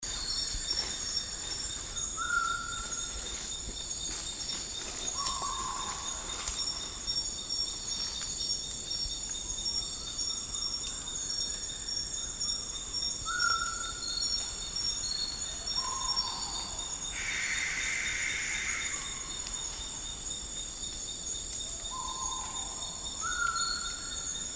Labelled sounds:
Black-billed Koel (Eudynamys melanorhynchus)
- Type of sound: song
- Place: Sulawesi: Tangkoko lowlands, Indonesia
- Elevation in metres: 30
- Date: 2010-07-15 07:00